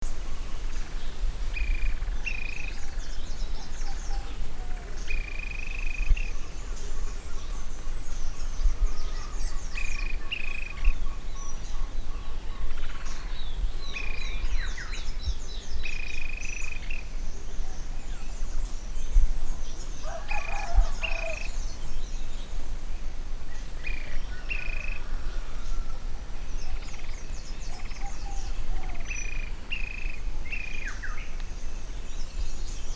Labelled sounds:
Yellow Tyrannulet (Capsiempis flaveola)
- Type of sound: song
- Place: Distrito Metropolitano de Quito, Pichincha, Parroquia Nanegalito, Nueva Granada, Hacienda Los Yumbos, Ecuador
- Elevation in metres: 1600
- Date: 2020-08-30 06:01